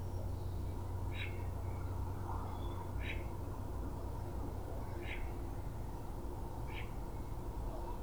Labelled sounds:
Common Starling (Sturnus vulgaris)
- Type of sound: flight call
- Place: Great Britain (near Highbridge), Somerset, England, United Kingdom
- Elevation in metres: 10
- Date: 2020-05-07 05:45
- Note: Shortly after first light, recording filtered to remove traffic noise, etc. Dry bright start to the day